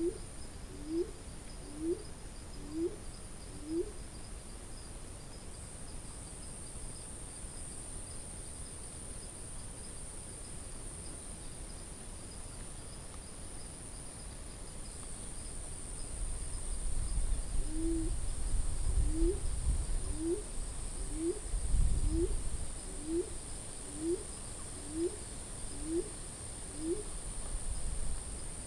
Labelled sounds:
Superb Fruit Dove (Ptilinopus superbus)
- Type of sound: call